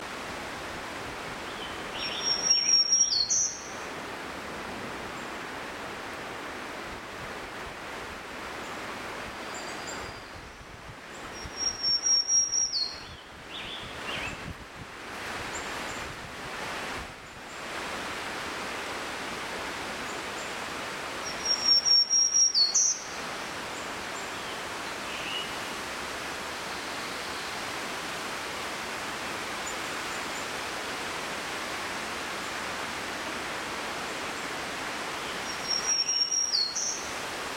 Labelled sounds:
Black-throated Green Warbler (Setophaga virens)
- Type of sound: song
- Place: Concord, Middlesex, Massachusetts, United States
- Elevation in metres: 60
- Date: 2013-06-12 11:00
- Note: One of two singing males located in isolated stand of hemlocks in the north-eastern section of Estabrook Woods, Concord, Massachusetts